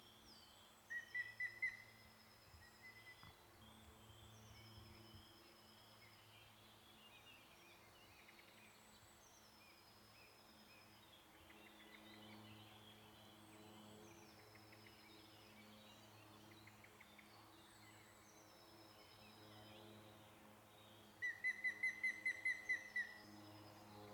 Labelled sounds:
Grey-headed Woodpecker (Picus canus)
- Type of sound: song
- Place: Ilidža, Kanton Sarajevo, Federacija Bosne i Hercegovine, Bosnia Herzegovina
- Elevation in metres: 500
- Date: 2018-04-09 09:30